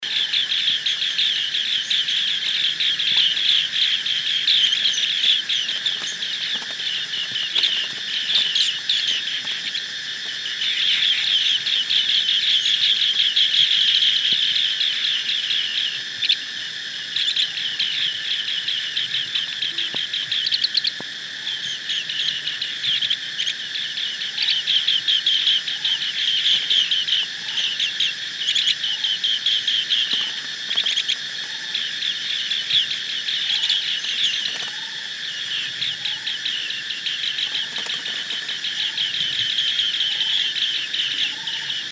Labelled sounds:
Asian Green Bee-eater (Merops orientalis)
- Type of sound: call, flight call
- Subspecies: ferrugeiceps
- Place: Tmat Boey, Preah Vihear Province, Cambodia
- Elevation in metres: 70
- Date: 2013-03-07 18:00